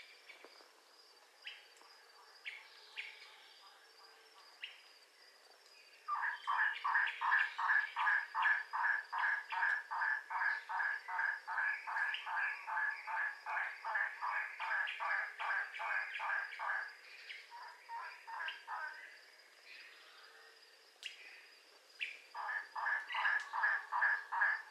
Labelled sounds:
Elegant Trogon (Trogon elegans)
- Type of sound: song